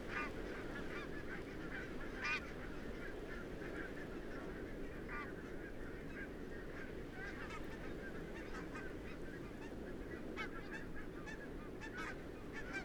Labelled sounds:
Barnacle Goose (Branta leucopsis)